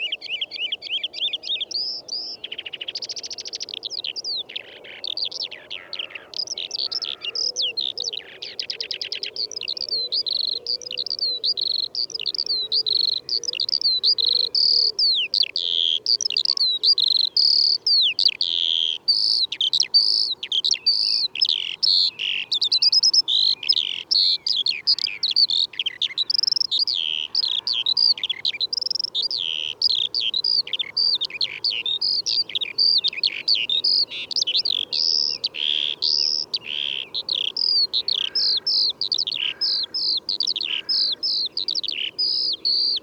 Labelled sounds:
Eurasian Skylark (Alauda arvensis)
- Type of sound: song